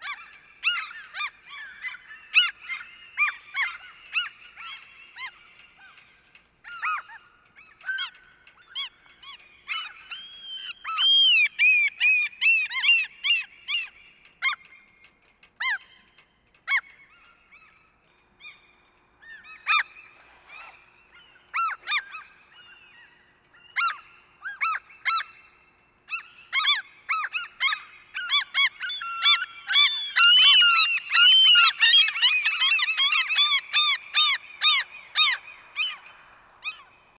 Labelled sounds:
Short-billed Gull (Larus brachyrhynchus)
- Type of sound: call